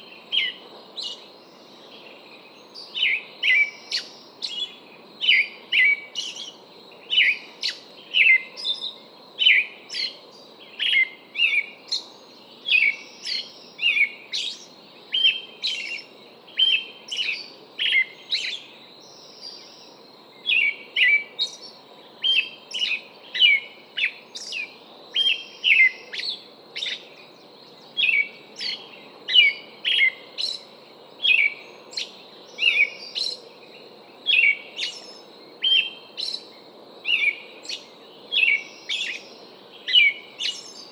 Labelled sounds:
American Robin (Turdus migratorius)
- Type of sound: song